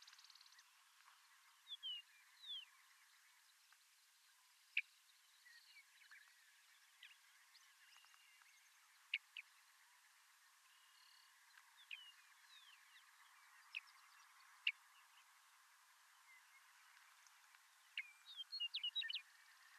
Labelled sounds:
Western Meadowlark (Sturnella neglecta)